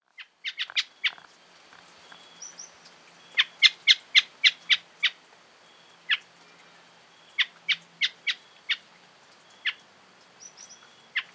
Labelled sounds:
Great Thrush (Turdus fuscater)
- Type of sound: call
- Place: Antioquia, Municipio de Yarumal, Vereda Corcovado, carretera entre el Alto de Ventanas y el Cedro, Finca Villa Nueva., Colombia
- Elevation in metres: 2100
- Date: 2013-05-23 14:55